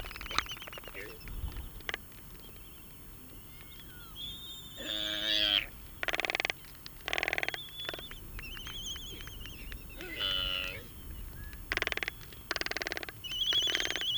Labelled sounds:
Black-footed Albatross (Phoebastria nigripes)
- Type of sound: call